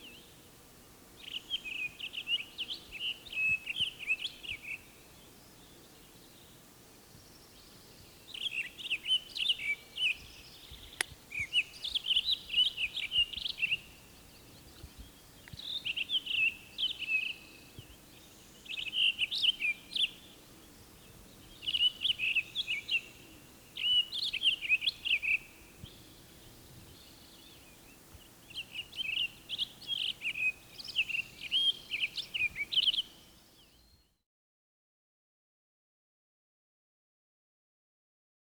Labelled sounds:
Townsend's Solitaire (Myadestes townsendi)
- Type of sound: song